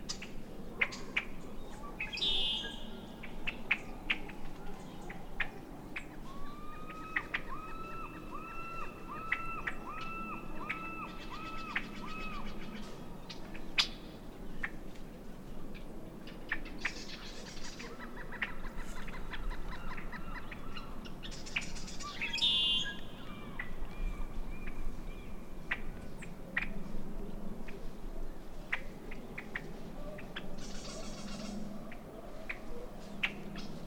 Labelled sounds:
Red-winged Blackbird (Agelaius phoeniceus)